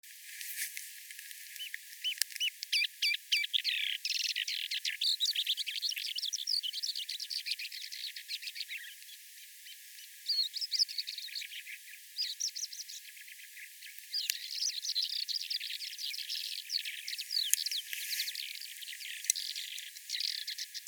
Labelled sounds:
Mediterranean Short-toed Lark (Alaudala rufescens)
- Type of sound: song
- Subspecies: heinei
- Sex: male
- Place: Torebay, Karmakshy District, Kyzylorda Province, Kazakhstan
- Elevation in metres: 100
- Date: 2014-04-30 14:30